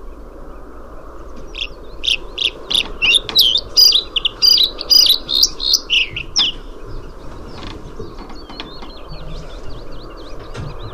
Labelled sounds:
Bluethroat (Luscinia svecica)
- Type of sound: song